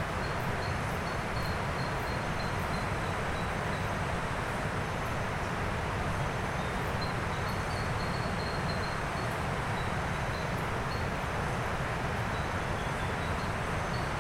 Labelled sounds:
Olive Sunbird (Cyanomitra olivacea)
- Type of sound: song